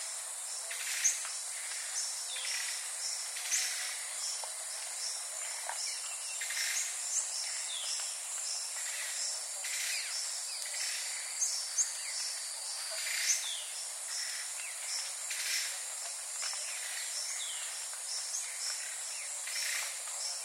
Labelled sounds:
Brown Nunlet (Nonnula brunnea)
- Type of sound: song